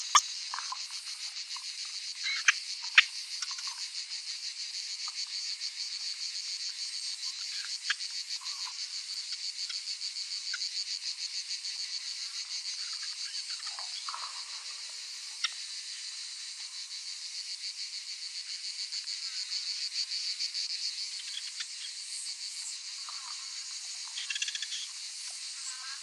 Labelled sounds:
Eastern Subalpine Warbler (Curruca cantillans)
- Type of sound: call
- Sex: female
- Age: juvenile
- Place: Tarquinia, Viterbo, Lazio, Italy
- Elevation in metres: 160
- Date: 2017-06-23 08:00